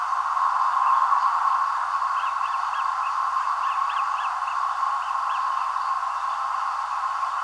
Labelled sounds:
American Wigeon (Mareca americana)
- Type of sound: flight call, nocturnal flight call
- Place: Hazen St. 2 WB (near Norwich), Windsor County, Vermont, United States
- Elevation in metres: 170
- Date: 2022-03-26 21:34